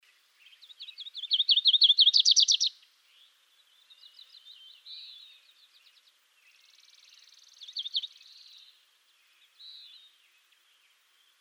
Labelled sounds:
Grace's Warbler (Setophaga graciae)
- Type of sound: song
- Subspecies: graciae
- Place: Rucker Canyon, Chiricahua Mountains, United States
- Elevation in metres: 1800
- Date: 2015-05-31 07:25
- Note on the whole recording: individual no 3 recorded today; singing while foraging inside a juniper tree, about 5m up